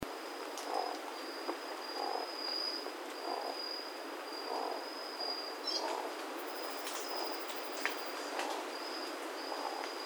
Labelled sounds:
Seychelles Scops Owl (Otus insularis)
- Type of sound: song
- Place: Near La Mission, Mahe Is., Seychelles
- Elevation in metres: 600
- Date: 2008-12-05 18:50